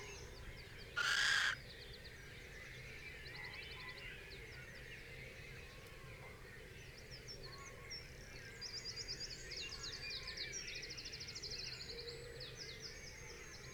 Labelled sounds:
Little Owl (Athene noctua)
- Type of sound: call